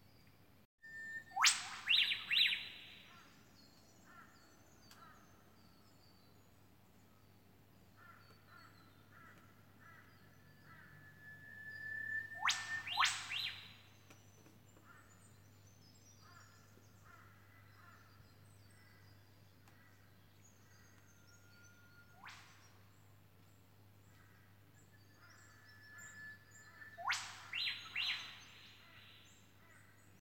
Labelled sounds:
Eastern Whipbird (Psophodes olivaceus)